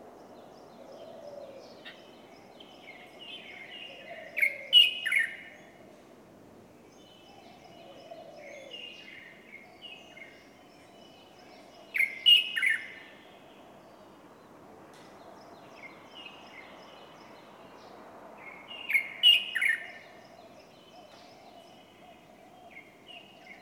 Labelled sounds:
Light-vented Bulbul (Pycnonotus sinensis)
- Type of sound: song